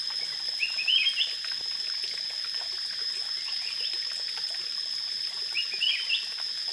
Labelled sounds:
Black-crested Bulbul (Rubigula flaviventris)
- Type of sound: call
- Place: Wat Tham Prathun (Tham Prathun Temple), Chonburi, Thailand
- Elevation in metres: 170
- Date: 2020-05-18 13:30
- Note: Recorded with my ZOOM H5 Handy Recorder. High Pass Filter applied with Audacity 2 calls from a bird bathing at the bird hide. It is a very weak call, but we can heard the bird over the sound of the water. Very hard to make longer recordings as there is so many birds singing and calling all the time